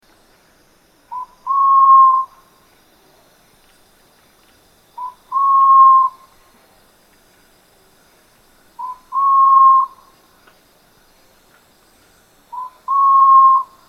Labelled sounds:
Sapphire Quail-Dove (Geotrygon saphirina)
- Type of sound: song
- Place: Rio Bigal Biological Reserve, Orellana, Ecuador
- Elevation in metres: 950
- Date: 2013-01-11 08:30
- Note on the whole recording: natural vocalization; song from a bird perched about 1.5m up in dense understory of tall primary foothill forest